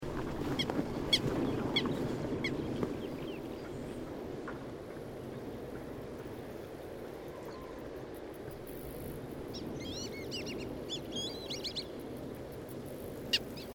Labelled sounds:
Southern Lapwing (Vanellus chilensis)
- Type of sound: call, possibly an alarm call
- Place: Greenidge, Saint Lucy, Barbados
- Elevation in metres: 40
- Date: 2019-08-25 12:00